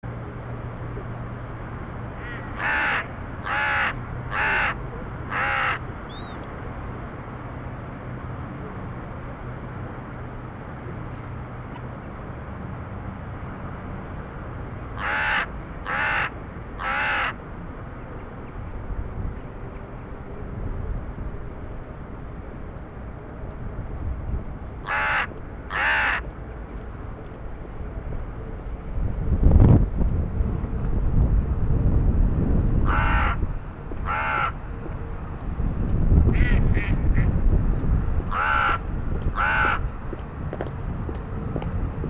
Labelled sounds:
Hooded Crow (Corvus cornix)
- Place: Cheboksary, gorod Cheboksary, Chuvashia 150 call, autumn type of cries number, Russian Federation
- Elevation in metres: 5
- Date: 2013-11-12 11:30